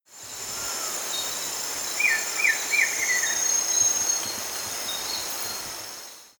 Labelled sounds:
Amazonian Barred Woodcreeper (Dendrocolaptes certhia)
- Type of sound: call, song
- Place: Kourou, piste de la Montagne Plomb, French Guiana
- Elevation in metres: 10
- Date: 2020-07-16 06:00